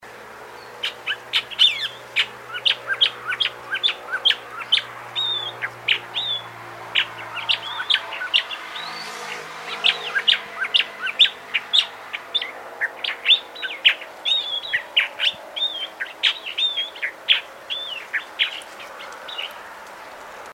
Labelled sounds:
Galapagos Mockingbird (Mimus parvulus)
- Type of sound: song
- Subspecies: parvulus
- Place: Near Puerto Ayora, Santa Cruz, Galapagos, Ecuador
- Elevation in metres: 65
- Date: 2008-07-26 13:30
- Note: Road noise in the background